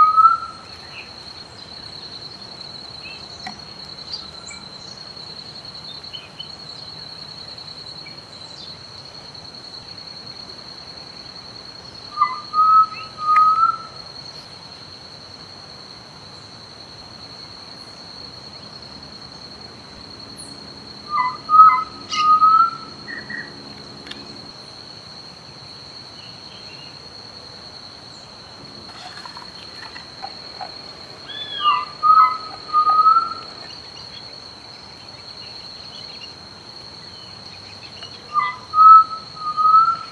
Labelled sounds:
Undulated Tinamou (Crypturellus undulatus)
- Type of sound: song